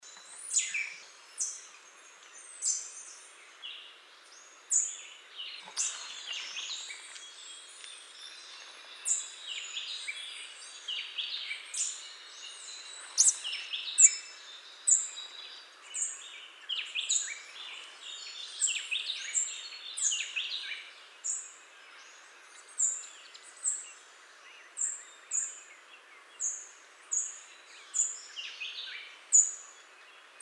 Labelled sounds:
Golden-browed Warbler (Basileuterus belli)
- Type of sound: call
- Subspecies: scitulus
- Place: Campamento El Triunfo, Chiapas, Mexico
- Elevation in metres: 2000
- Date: 2015-03-25 06:19